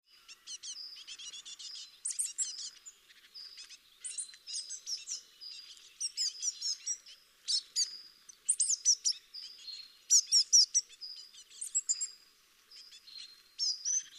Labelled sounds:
Coal Tit (Periparus ater)
- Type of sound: call
- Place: Tivedens National Park, Västergötland, Sweden
- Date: 2008-06-29
- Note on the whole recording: Probably juveniles